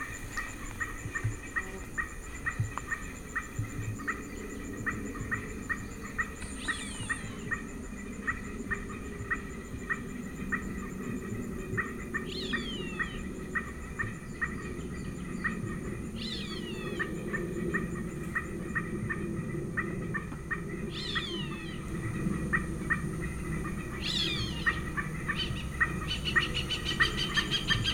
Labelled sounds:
Roadside Hawk (Rupornis magnirostris)
- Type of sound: flight call